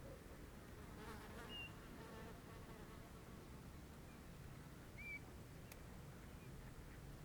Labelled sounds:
European Golden Plover (Pluvialis apricaria)
- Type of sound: call
- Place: Gmina Rydzyna (near Dąbcze), leszczyński, wielkopolskie, Poland
- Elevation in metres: 90
- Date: 2019-08-26 18:34
- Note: Recording at small water reservoir (40 ha), close to small city. Insects in background. Recorder Zoom H1